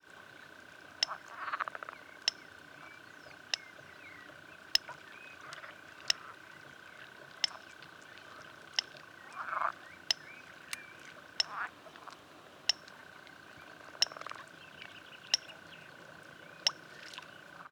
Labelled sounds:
Eurasian Coot (Fulica atra)
- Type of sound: call
- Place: Zvejsola, Nagļu pagasts, Latvia
- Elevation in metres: 90
- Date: 2008-04-28 21:04